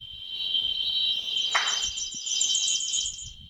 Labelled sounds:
Tropical Parula (Setophaga pitiayumi)
- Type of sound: song
- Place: San Marcos, Honduras
- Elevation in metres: 950
- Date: 2014-04-08 08:30